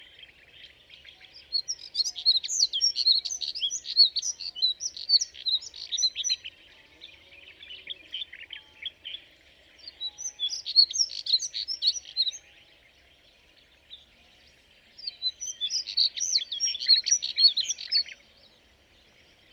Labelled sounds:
Moussier's Redstart (Phoenicurus moussieri)
- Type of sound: song
- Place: Province de Chtouka Ait Baha, Souss-Massa-Draâ, Morocco
- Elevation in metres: 20
- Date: 2019-02-17 09:01